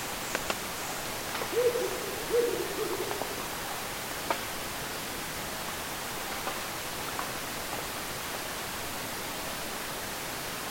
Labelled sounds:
African Wood Owl (Strix woodfordii)
- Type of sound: call